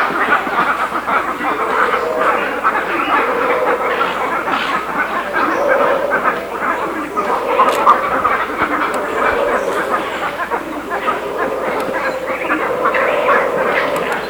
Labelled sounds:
Boat-billed Heron (Cochlearius cochlearius)
- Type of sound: call